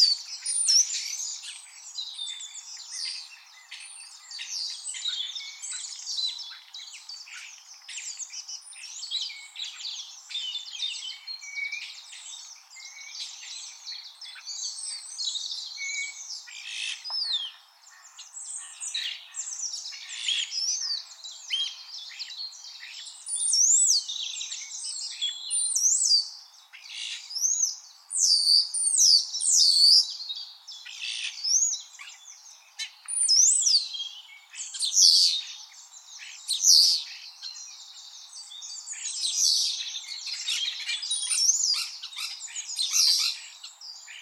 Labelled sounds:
Common Starling (Sturnus vulgaris)